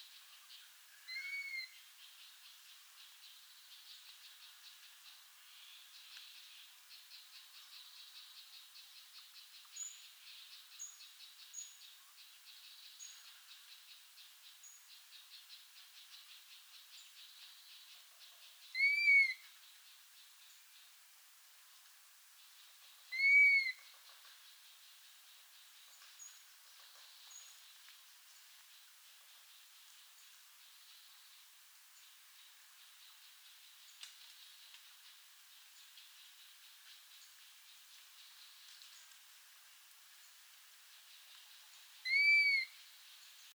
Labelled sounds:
Dusky-capped Flycatcher (Myiarchus tuberculifer)
- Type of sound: call